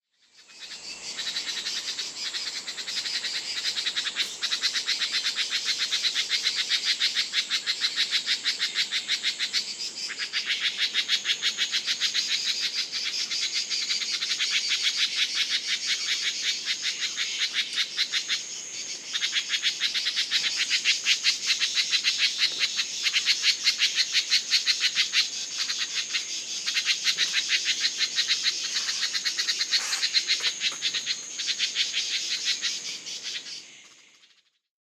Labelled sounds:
Yellow-throated Scrubwren (Neosericornis citreogularis)
- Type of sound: alarm call
- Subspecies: cairnsi
- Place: Tully Falls National Park, Queensland, Australia
- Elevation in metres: 900
- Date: 2020-01-20 08:00
- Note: The foreground, lower-pitched scolding. There is a second bird scolding in the background at a higher pitch and not sure if it is this same species